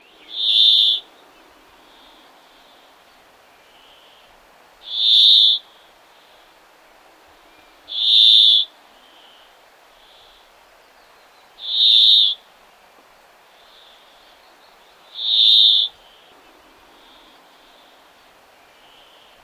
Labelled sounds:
Brambling (Fringilla montifringilla)
- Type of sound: song
- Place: Piesjänkä, Utsjoki, Lapland, Finland
- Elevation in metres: 340
- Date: 2009-06-30 07:00